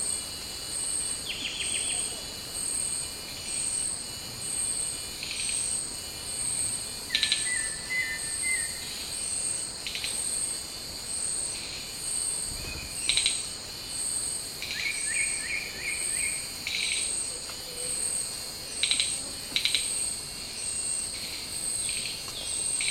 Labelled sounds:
Lawrence's Thrush (Turdus lawrencii)